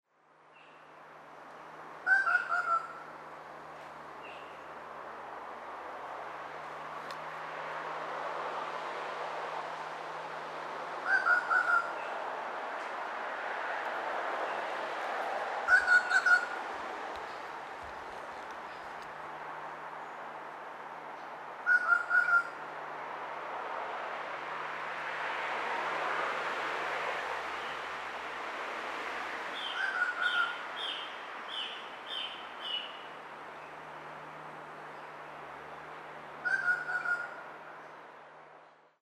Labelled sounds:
Black Butcherbird (Melloria quoyi)
- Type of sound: song
- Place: Cairns, Queensland, Australia
- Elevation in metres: 0
- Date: 2015-08-11 08:00